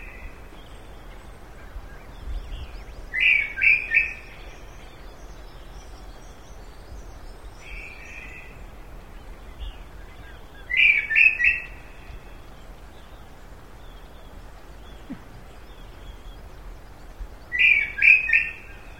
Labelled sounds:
Brown Tinamou (Crypturellus obsoletus)
- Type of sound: Song